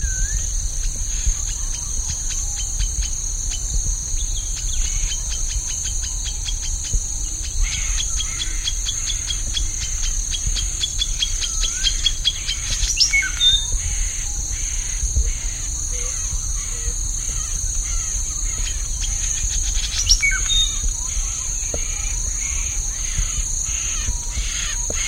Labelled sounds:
White-bellied Thicket Fantail (Rhipidura leucothorax)
- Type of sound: call, song
- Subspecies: leucothorax
- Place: Mile 21, Freeport, Papua, Indonesia
- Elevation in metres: 30
- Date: 1997-02-10 06:54